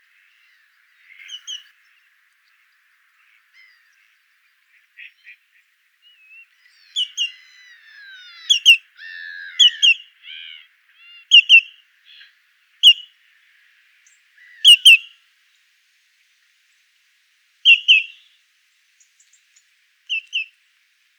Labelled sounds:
Common Greenshank (Tringa nebularia)
- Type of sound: flight call
- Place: Castiglione della Pescaia, Provincia di Grosseto, Toscana, Italy
- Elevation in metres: 0
- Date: 2014-10-31 06:30